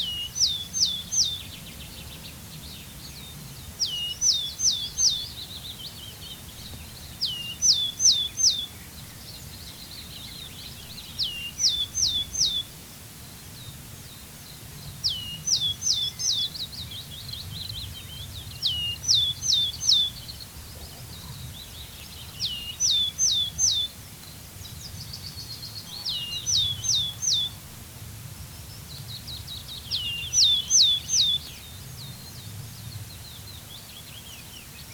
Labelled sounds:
Willow Tit (Poecile montanus)
- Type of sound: song